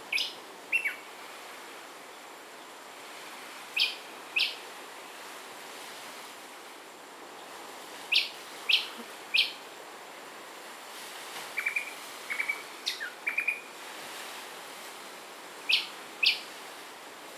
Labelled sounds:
Grey-eared Honeyeater (Lichmera incana)
- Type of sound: song